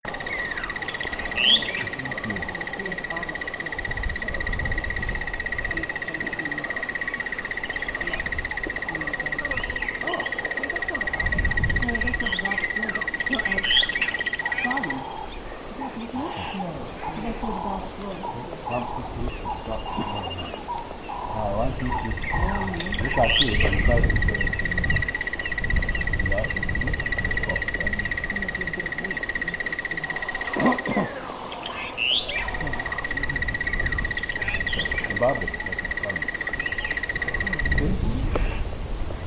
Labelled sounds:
Crested Barbet (Trachyphonus vaillantii)
- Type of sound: call
- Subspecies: suahelicus
- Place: Lake Mburo National Park, Kiruhura, Western Region, Uganda
- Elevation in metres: 1300
- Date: 2018-05-26 15:00
- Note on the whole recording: My first record here, may be a new arrival in the park